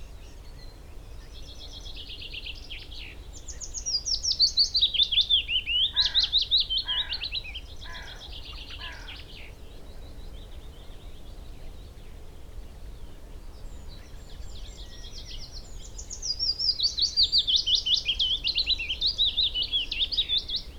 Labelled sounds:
Willow Warbler (Phylloscopus trochilus)
- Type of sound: song